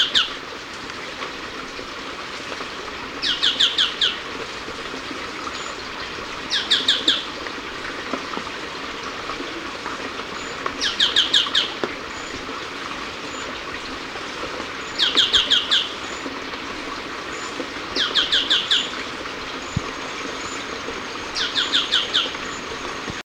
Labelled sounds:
Choco Tapaculo (Scytalopus chocoensis)
- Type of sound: call